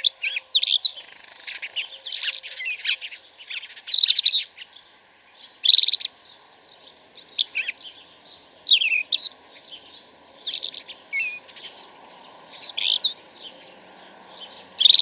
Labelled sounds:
Rufous-tailed Scrub Robin (Cercotrichas galactotes)
- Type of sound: song